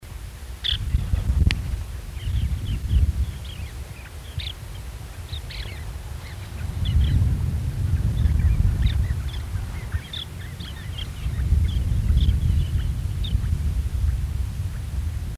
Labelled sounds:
Baird's Sandpiper (Calidris bairdii)
- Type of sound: call, calls when flushed
- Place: Jujuy: Laguna de Pozuelo, Argentina
- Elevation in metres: 3680
- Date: 2009-03-21 10:30